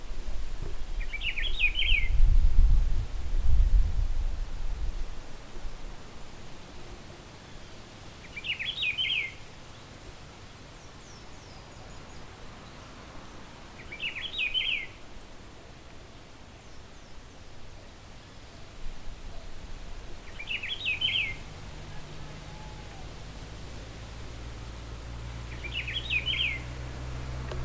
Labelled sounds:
Rufous-browed Peppershrike (Cyclarhis gujanensis)
- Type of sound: song
- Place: Riohacha, La Guajira, Colombia
- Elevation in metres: 380
- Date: 2016-07-03 08:00
- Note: solitary individual at forest edge in dry forest. Recording distance was 5 meters